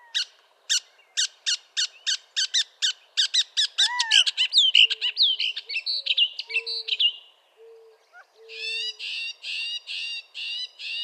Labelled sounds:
Northern Mockingbird (Mimus polyglottos)
- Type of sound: song